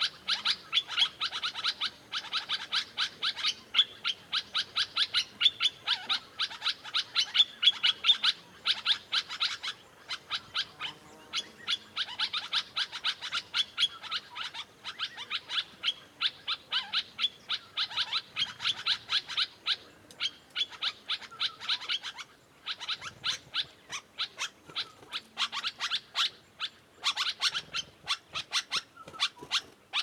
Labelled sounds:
Dark-capped Bulbul (Pycnonotus tricolor)
- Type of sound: call